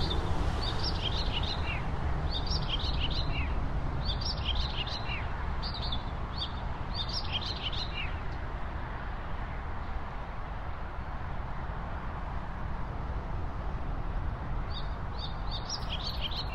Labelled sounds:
Blyth's Reed Warbler (Acrocephalus dumetorum)
- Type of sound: song